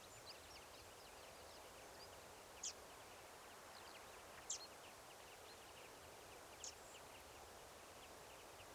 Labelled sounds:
Eurasian Wren (Troglodytes troglodytes)
- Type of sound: call, outburst
- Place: Armorique Natural Regional Park (near Ouessant), Finistère, Bretagne, France
- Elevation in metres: 30
- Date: 2018-10-30 09:00